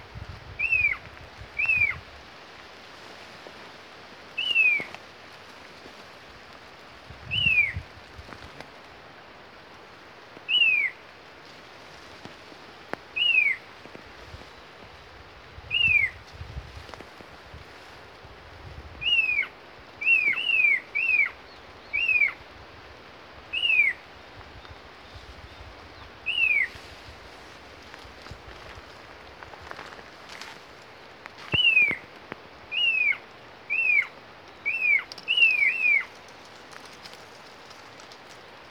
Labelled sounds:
Ocellated Tapaculo (Acropternis orthonyx)